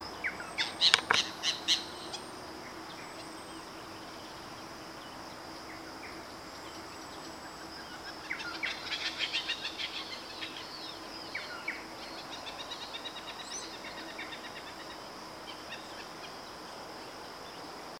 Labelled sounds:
Wattled Jacana (Jacana jacana)
- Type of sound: call
- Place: Parque Natural Municipal Arruda Câmara (Bosque da Barra), Rio de Janeiro, Rio de Janeiro, Brazil
- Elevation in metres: 10
- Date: 2010-11-15 09:04